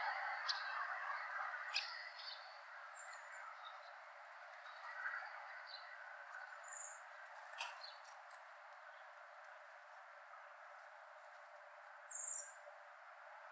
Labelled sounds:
Common Blackbird (Turdus merula)